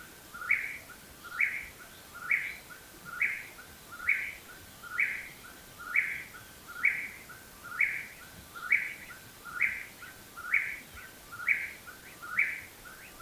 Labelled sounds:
Eastern Whip-poor-will (Antrostomus vociferus)
- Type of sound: song